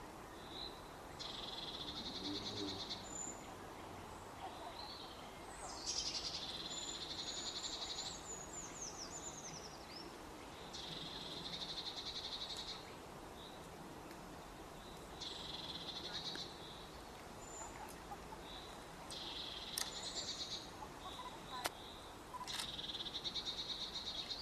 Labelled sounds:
Eurasian Blue Tit (Cyanistes caeruleus)
- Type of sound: alarm call